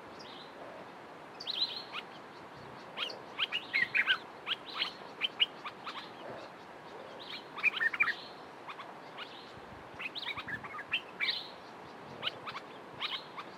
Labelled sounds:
Dark-capped Bulbul (Pycnonotus tricolor)
- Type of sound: song